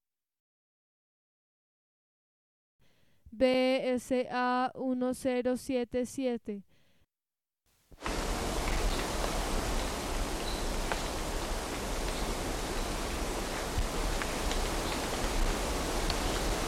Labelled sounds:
Black-billed Mountain Toucan (Andigena nigrirostris)
- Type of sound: non vocal